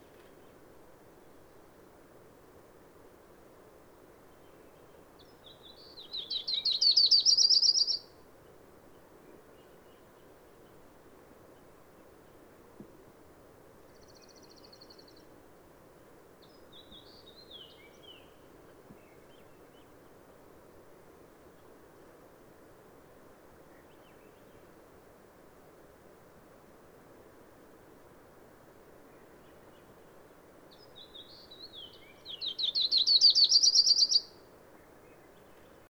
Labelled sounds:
Myrtle Warbler (Setophaga coronata)
- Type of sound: song